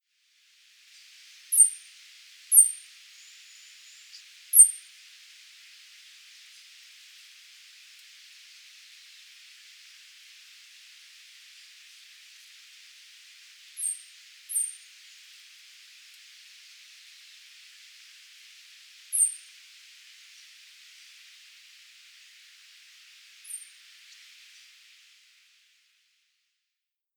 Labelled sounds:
Stitchbird (Notiomystis cincta)
- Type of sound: call
- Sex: male
- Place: Sanctuary Mountain (near Pukeatua), Waipa District, Waikato, New Zealand
- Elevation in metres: 300
- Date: 2018-09-13 11:00
- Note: Male - high-pitched contact call in response to playback. Please don't use playback for this species at any site! This bird was recorded during an annual survey for the species where standardised playback is used to locate territorial males. General location given, the bird was recorded in non-public area on east side of the mountain